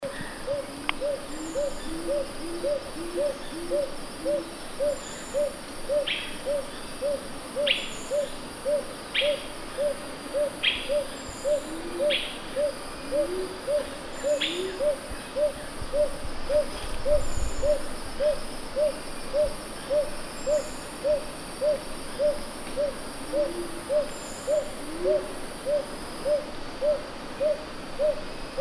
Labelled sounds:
Bronze Ground Dove (Pampusana beccarii)
- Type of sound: song
- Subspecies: solomonensis
- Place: Chupukama Ridge Guadalcanal 1320m, Solomon Islands
- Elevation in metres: 1300
- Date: 2015-09-15 09:08